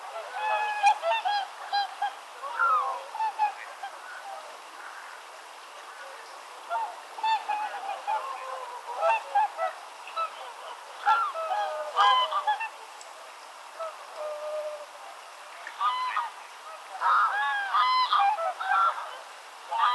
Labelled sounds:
Whooper Swan (Cygnus cygnus)